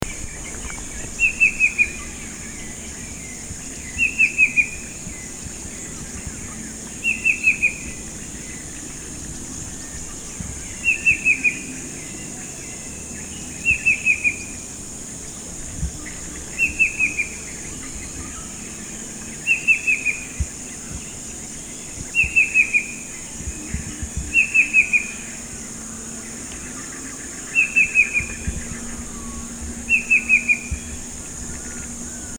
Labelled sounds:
Banded Bay Cuckoo (Cacomantis sonneratii)
- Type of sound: song
- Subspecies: fasciolatus
- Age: adult
- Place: Kinabatangan District (near Kinabatangan), Bahagian Sandakan, Sabah, Malaysia
- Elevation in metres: 10
- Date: 2022-05-28 06:00